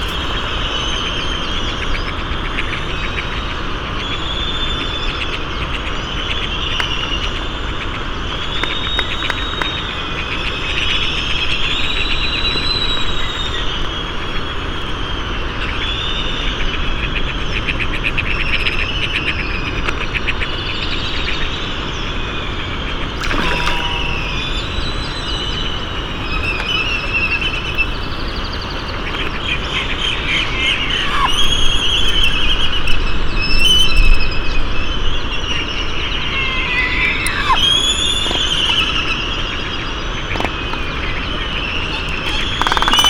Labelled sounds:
Laysan Duck (Anas laysanensis)
- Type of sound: call